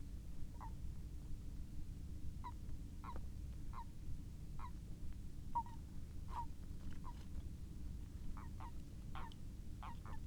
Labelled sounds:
Common Toad (Bufo bufo)
- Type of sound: advertisement call